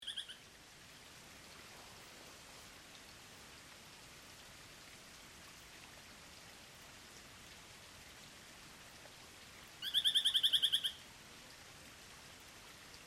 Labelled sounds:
Spillmann's Tapaculo (Scytalopus spillmanni)
- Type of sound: song
- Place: Ventanas Jardín Antioquia, Colombia
- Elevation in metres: 2900
- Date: 2013-08-16 18:00